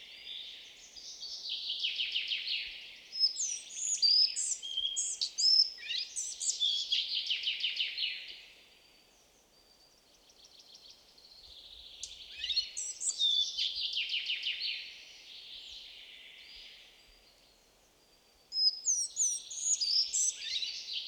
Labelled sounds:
Collared Flycatcher (Ficedula albicollis)
- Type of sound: song